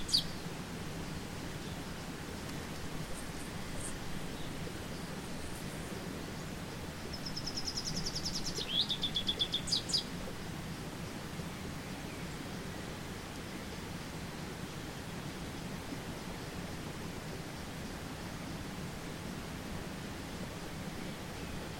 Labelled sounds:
Common Chaffinch (Fringilla coelebs)
- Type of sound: subsong